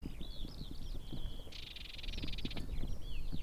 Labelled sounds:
Barred Warbler (Curruca nisoria)
- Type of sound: alarm call
- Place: Gmina Gidle (near Zawada), częstochowski, Śląskie, Poland
- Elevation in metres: 220
- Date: 2021-05-09 09:00